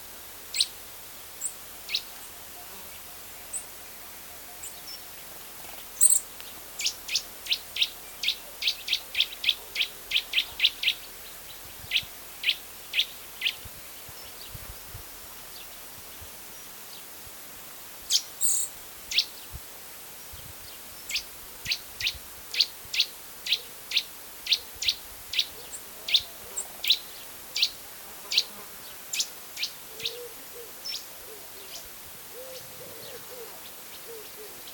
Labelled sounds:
Eurasian Nuthatch (Sitta europaea)
- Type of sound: call